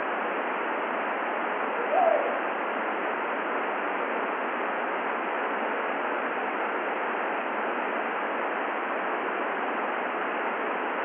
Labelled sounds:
African Wood Owl (Strix woodfordii)
- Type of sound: call